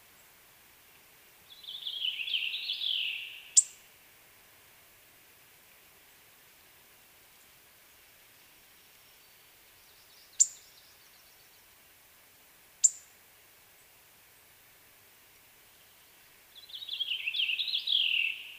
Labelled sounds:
Nashville Warbler (Leiothlypis ruficapilla)
- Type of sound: call